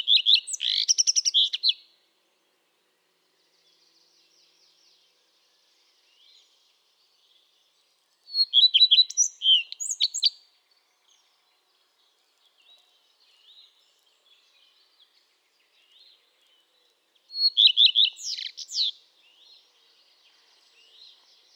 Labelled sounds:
Common Redstart (Phoenicurus phoenicurus)
- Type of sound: song